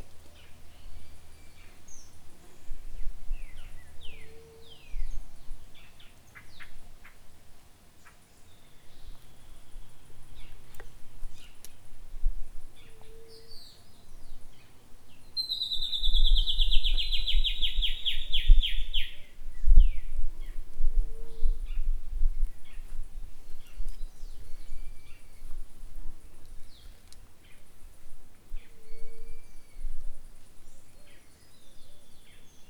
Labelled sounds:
White-bellied Antbird (Myrmeciza longipes)
- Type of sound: song